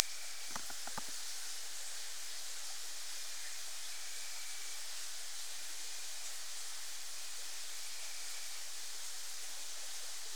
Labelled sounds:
Akarnanika Greek Bush-cricket (Parnassiana nigromarginata)
- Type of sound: calling song
- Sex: male
- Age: adult
- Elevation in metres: 1400
- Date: 2011-08-12
- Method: studio recording
- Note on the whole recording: original filename: PANI1102.wav, Dateireihenfolge 01,02,k1,03,04; Tier in großem Drosophilaglas, Mikro darüber; nachts